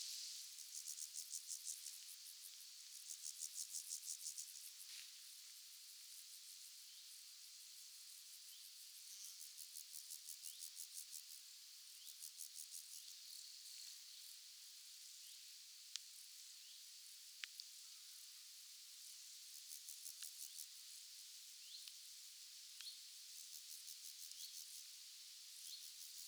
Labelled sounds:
Heath Grasshopper (Chorthippus vagans)
- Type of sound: calling song
- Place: Arrondissement de Rambouillet (near Poigny-la-Forêt), Yvelines, Île-de-France, France
- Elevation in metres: 170
- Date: 2021-08-21 12:00